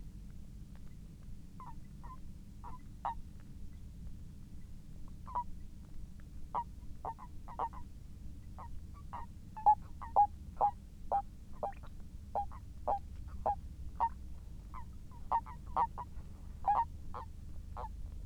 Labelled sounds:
Common Toad (Bufo bufo)
- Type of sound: advertisement call